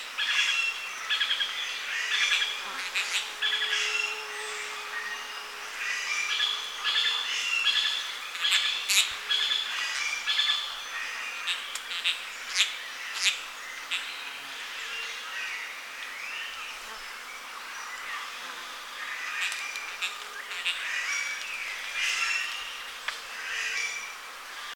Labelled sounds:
Masked Tityra (Tityra semifasciata)
- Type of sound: call